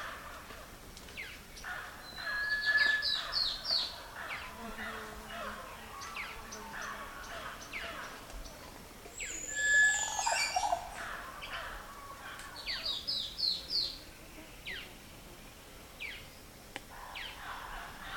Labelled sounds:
Black-throated Antbird (Myrmophylax atrothorax)